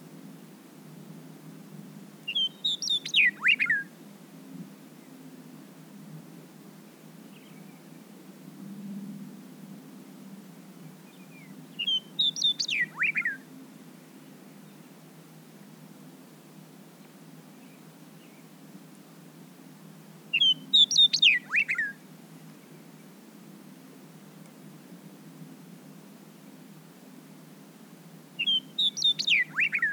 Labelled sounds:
Western Meadowlark (Sturnella neglecta)
- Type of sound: song